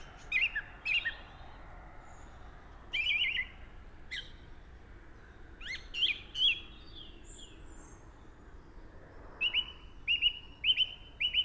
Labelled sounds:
Song Thrush (Turdus philomelos)
- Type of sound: song
- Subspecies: clarkei
- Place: Great Britain (near Helperthorpe), North Yorkshire, England, United Kingdom
- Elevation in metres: 80
- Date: 2019-02-11 07:04